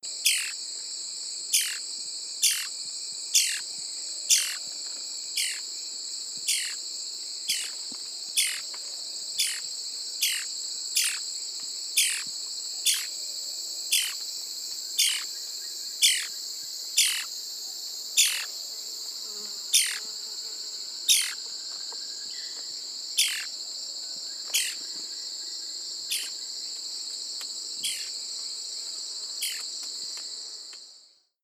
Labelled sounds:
Southern Chestnut-tailed Antbird (Sciaphylax hemimelaena)
- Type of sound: call
- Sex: male
- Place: Reserva Natural Palmarí, Rio Javarí, AM, Brazil
- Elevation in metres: 80
- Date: 2018-08-09 17:30